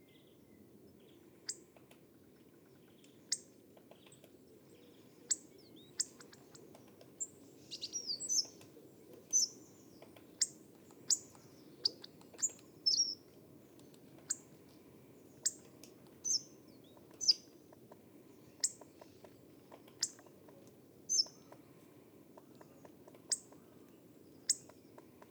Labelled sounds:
Hawfinch (Coccothraustes coccothraustes)
- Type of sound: song
- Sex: male
- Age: adult
- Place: Helgøya, Ringsaker, Hedmark, Norway
- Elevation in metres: 280
- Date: 2023-03-16 12:18